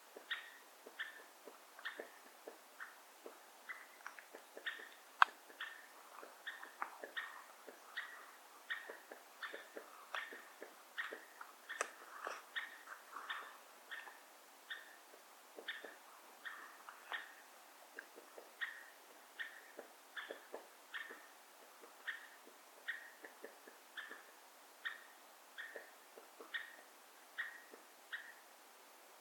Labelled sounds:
White-backed Woodpecker (Dendrocopos leucotos)